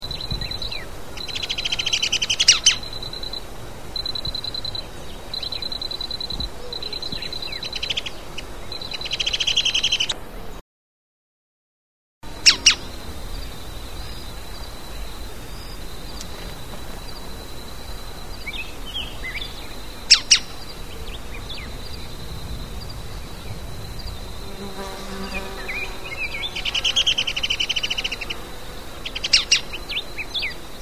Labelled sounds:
Mouse-colored Tyrannulet (Phaeomyias murina)
- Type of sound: call
- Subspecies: wagae
- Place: Along road down to the Río Khatu; near Inquisivi, La Paz 2050 -, Bolivia
- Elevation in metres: 2900
- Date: 1994-02-02 7:15